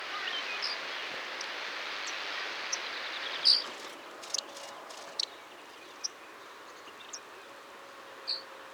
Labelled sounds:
Yellowhammer (Emberiza citrinella)
- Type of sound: call, flight call
- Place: Saint-Pierre, Jura, Bourgogne-Franche-Comté, France
- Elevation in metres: 850
- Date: 2021-03-26 07:30